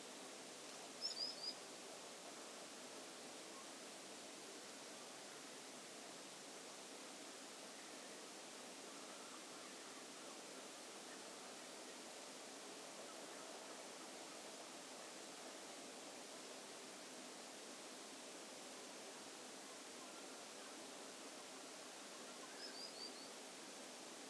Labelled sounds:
Common Sandpiper (Actitis hypoleucos)
- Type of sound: call, nocturnal flight call
- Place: Knott End-on-Sea, Fylde, Lancashire, England, United Kingdom
- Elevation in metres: 0
- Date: 2018-08-20 01:04